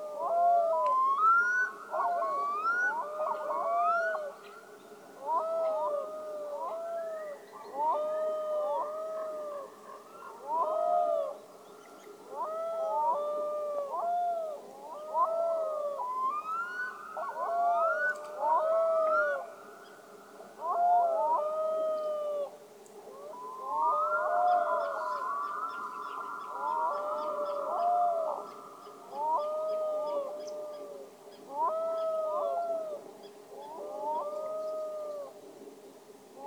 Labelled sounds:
Black-throated Loon (Gavia arctica)